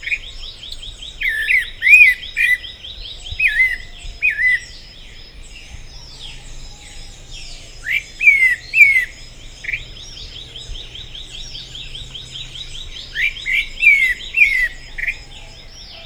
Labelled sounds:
Pale-breasted Thrush (Turdus leucomelas)
- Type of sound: song